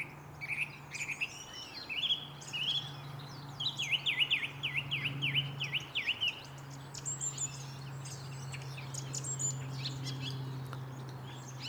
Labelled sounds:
Song Thrush (Turdus philomelos)